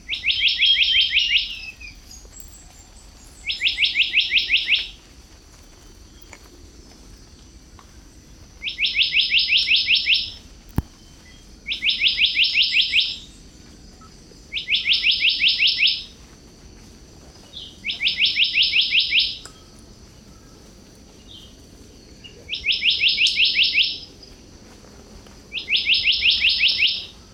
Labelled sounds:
Black-naped Monarch (Hypothymis azurea)
- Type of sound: song
- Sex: male
- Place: Panti Bird Sanctuary, Johor, Malaysia
- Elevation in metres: 10
- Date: 2022-06-19 08:14